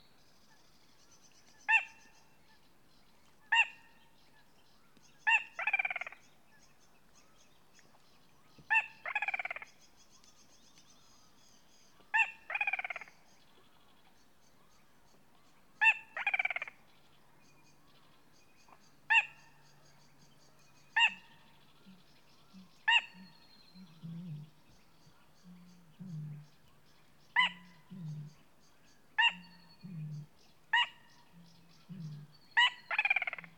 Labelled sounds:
Little Crake (Zapornia parva)
- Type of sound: call
- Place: Värstamaden, Kvismaren, Örebro Municipality, Örebro län, Sweden
- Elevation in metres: 20
- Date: 2020-05-28 23:42
- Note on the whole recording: Female calls from the reed. This is the same bird as XC566048, but 1,5 h later. Now it starts with a male call, but ends with the female call